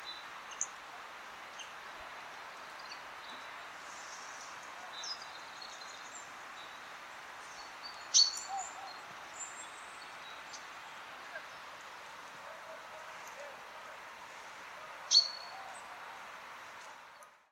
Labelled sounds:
Common Chaffinch (Fringilla coelebs)
- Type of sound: call, flight call
- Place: Miradouro do Vale do Cávado, Braga, Portugal
- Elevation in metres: 180
- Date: 2024-01-10 15:49